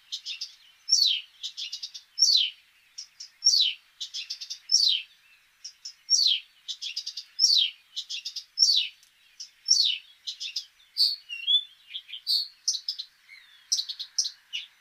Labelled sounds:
Blyth's Reed Warbler (Acrocephalus dumetorum)
- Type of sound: song